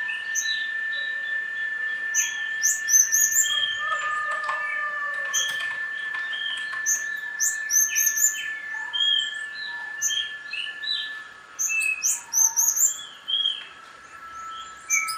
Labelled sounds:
Crowned Slaty Flycatcher (Griseotyrannus aurantioatrocristatus)
- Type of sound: song